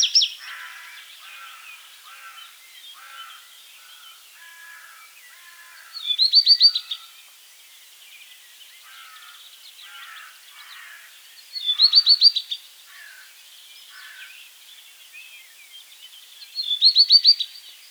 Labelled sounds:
Black Redstart (Phoenicurus ochruros)
- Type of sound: song